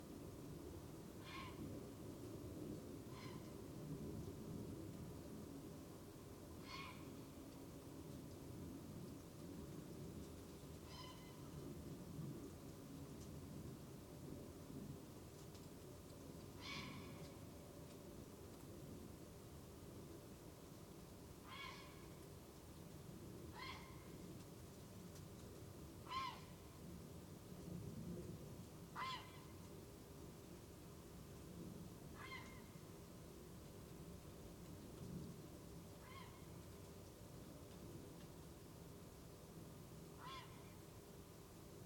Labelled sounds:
Grey Heron (Ardea cinerea)
- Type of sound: flight call
- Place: Coudray, Mayenne, Pays de la Loire, France
- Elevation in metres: 70
- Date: 2022-10-19 02:00